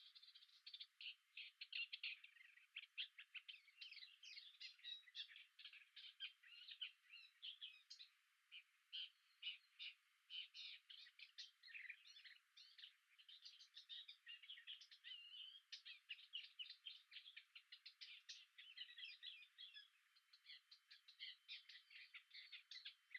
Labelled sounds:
Thick-billed Warbler (Arundinax aedon)
- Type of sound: subsong